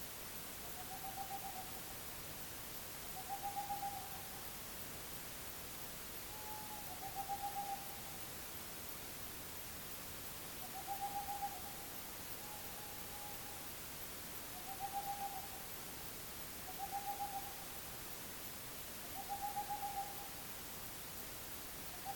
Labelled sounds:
Boreal Owl (Aegolius funereus)